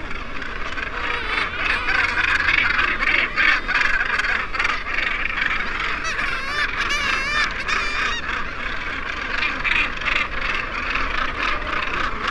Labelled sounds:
Northern Gannet (Morus bassanus)